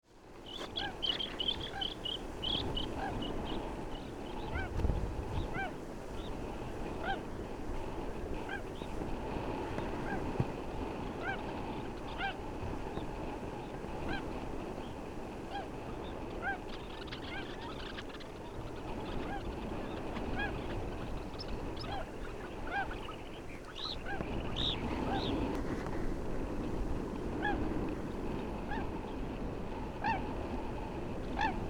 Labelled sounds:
Tundra Swan (Cygnus columbianus)
- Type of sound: song
- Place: Barrow, North Slope Borough, Alaska, United States
- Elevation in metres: 0
- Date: 2017-06-12 18:33